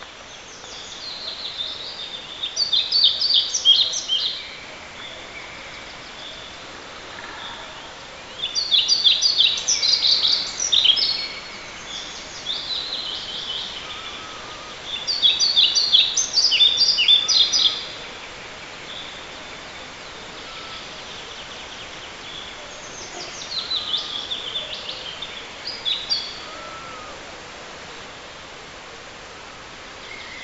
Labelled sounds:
European Pied Flycatcher (Ficedula hypoleuca)
- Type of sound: song